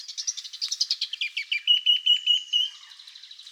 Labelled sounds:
Eurasian Blackcap (Sylvia atricapilla)
- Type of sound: aberrant, song
- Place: Mézières-en-Brenne, Indre, Centre-Val de Loire, France
- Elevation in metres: 100
- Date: 2021-06-13 13:05